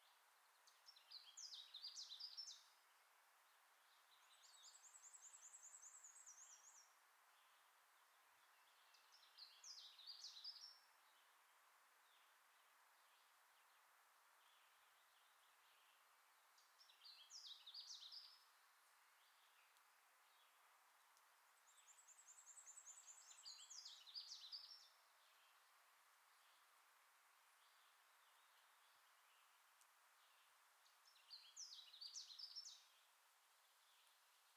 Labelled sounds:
Canada Warbler (Cardellina canadensis)
- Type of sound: song
- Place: Unorganized South Nipissing District (near Huntsville), Nipissing District, Ontario, Canada
- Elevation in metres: 420
- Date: 2019-07-01 13:30